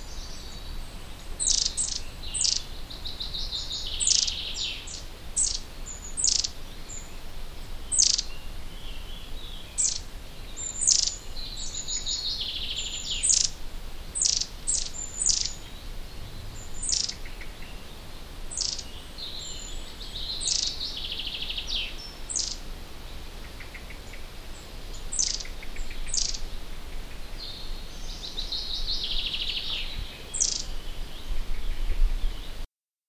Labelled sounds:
Long-tailed Tit (Aegithalos caudatus)
- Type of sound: alarm call